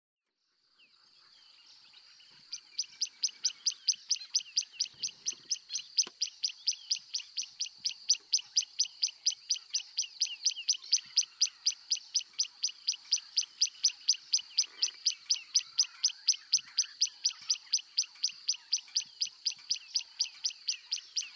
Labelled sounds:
Tawny-flanked Prinia (Prinia subflava)
- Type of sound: song
- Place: Mopani area, Kruger National Park, Limpopo, South Africa
- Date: 2013-02-09 09:00